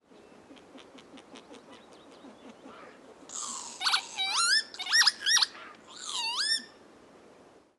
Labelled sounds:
Northern Lapwing (Vanellus vanellus)
- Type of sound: song
- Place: Ytterneset, Frøya, Trøndelag, Norway
- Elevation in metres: 10
- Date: 2023-05-18 09:00